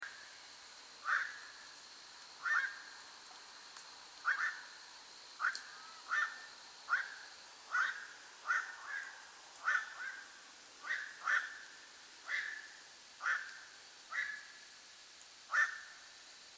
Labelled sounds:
Black-crowned Night Heron (Nycticorax nycticorax)
- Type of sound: flight call, nocturnal flight call
- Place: Herbignac, Loire-Atlantique, Pays de la Loire, France
- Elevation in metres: 0
- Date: 2020-08-18 03:00